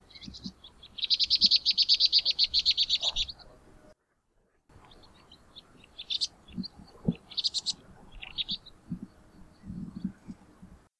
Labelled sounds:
Vinous-throated Parrotbill (Sinosuthora webbiana)
- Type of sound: call
- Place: Baiwangshan, Haidian, Beijing, China
- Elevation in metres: 150
- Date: 2012-09-22 10:44